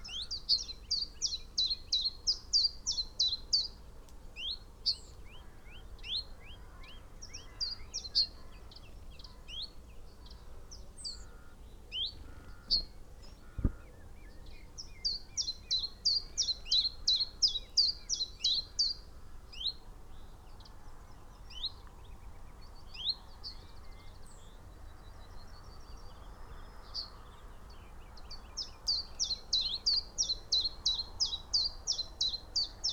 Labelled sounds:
Common Chiffchaff (Phylloscopus collybita)